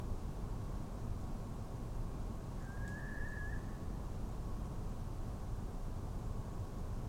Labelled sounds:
Western Barn Owl (Tyto alba)
- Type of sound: call, nocturnal flight call
- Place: Basel, Basel-Stadt, Basel-Stadt, Switzerland
- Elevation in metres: 280
- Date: 2020-02-25 03:50